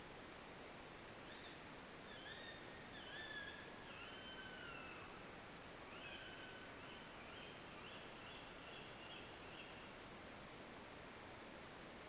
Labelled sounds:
Tawny Owl (Strix aluco)
- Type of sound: call
- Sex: female
- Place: Dubrava, Brescki rajon, Brest Region, Belarus
- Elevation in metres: 160
- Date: 2021-10-09 20:53